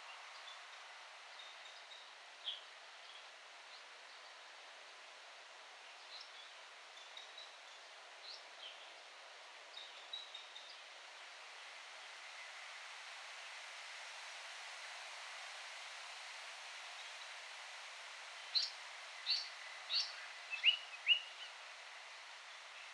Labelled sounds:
Amur Paradise Flycatcher (Terpsiphone incei)